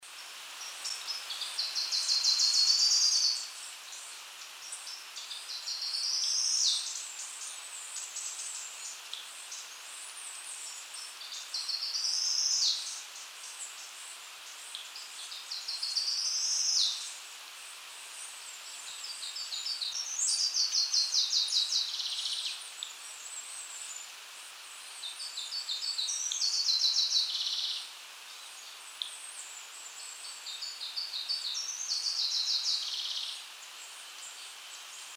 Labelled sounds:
Black-crested Warbler (Myiothlypis nigrocristata)
- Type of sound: song
- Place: Finca La Carbonera (canon del rio Toche), Tolima, Colombia
- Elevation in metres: 2800
- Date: 1998-06-13 13:06